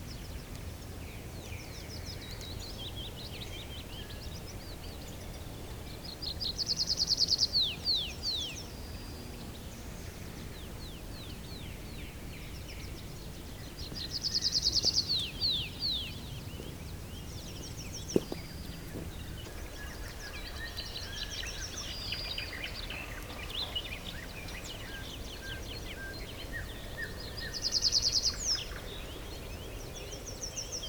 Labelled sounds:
Tree Pipit (Anthus trivialis)
- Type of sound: song